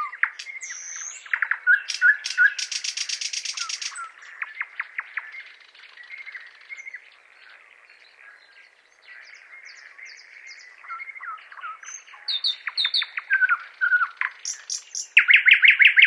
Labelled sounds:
Thrush Nightingale (Luscinia luscinia)
- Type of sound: song